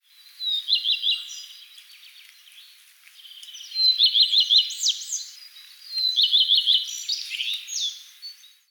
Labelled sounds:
Common Redstart (Phoenicurus phoenicurus)
- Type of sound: song
- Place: Boxtel, Boxtel, Noord-Brabant, Netherlands
- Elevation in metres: 10
- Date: 2019-05-25 12:30